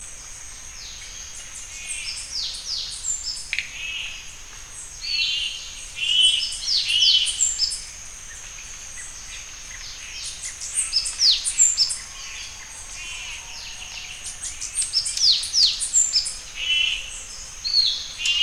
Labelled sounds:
Zimmer's Flatbill (Tolmomyias assimilis)
- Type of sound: song
- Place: Rio Grande area, Bolivar, Venezuela
- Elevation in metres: 100
- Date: 2003-08-06 07:00
- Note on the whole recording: ID certainty 100%. (Archiv. tape 176 side B track 18 seq. A)